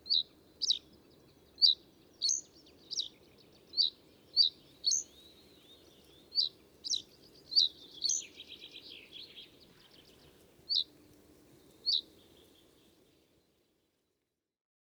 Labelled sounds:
Common Reed Bunting (Emberiza schoeniclus)
- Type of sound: song